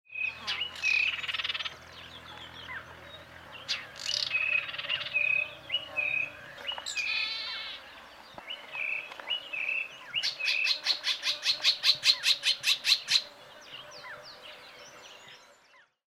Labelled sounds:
Pringle's Puffback (Dryoscopus pringlii)
- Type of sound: call
- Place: Near Lembeni, Kilimanjaro, Tanzania
- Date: 2019-10-31 09:00